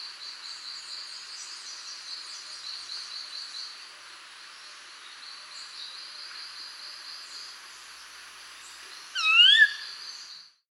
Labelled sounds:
Clay-colored Thrush (Turdus grayi)
- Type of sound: call